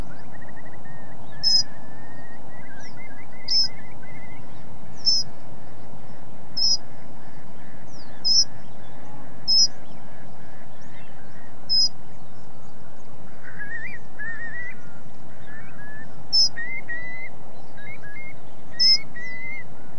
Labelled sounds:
Dunnock (Prunella modularis)
- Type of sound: call
- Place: Ballyvoge, Cork, County Cork, Ireland
- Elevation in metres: 50
- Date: 2021-10-11 08:00